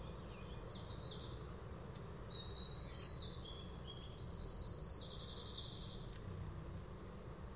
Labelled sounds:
Eurasian Wren (Troglodytes troglodytes)
- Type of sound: song
- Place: Ireland (near Cork), Cork City, County Cork, Ireland
- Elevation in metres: 10
- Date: 2020-06-05 06:30